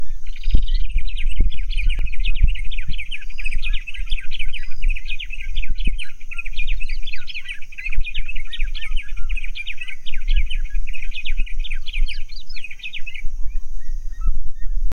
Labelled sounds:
White-rumped Tanager (Cypsnagra hirundinacea)
- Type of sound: song
- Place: Santa Rita do Novo Destino, Goiás, Chácara Jayrson, Brazil
- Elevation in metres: 500
- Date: 2020-12-30 6:49